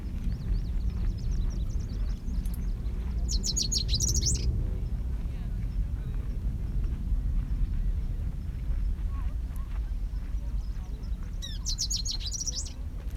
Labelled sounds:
Rufous-crowned Sparrow (Aimophila ruficeps)
- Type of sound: song
- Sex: male
- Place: Burbank, Los Angeles County, California, United States
- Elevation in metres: 460
- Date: 2022-05-07 08:30